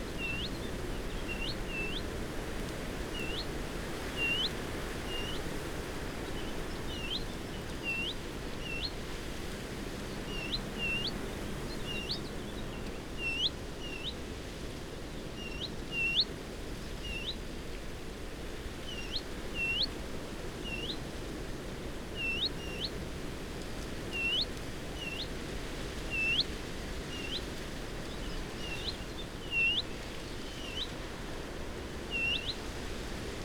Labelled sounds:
Willow Warbler (Phylloscopus trochilus)
- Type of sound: call